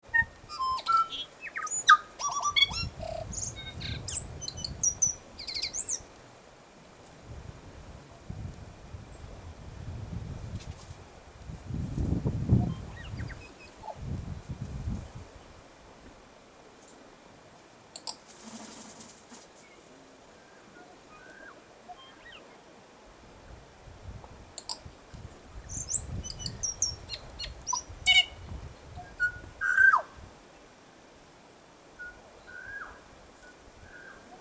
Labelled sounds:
Tui (Prosthemadera novaeseelandiae)
- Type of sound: song
- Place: Golden Bay, Stewart Island, Southland District, Southland, New Zealand
- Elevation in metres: 20
- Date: 2017-03-21 07:00
- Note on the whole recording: Bird calling from a tree above the road and another in close proximity which fly's off. Two further birds were calling further up the road. Probably males calling Native vegetation close to garden trees at the back of a property Overcast with light breeze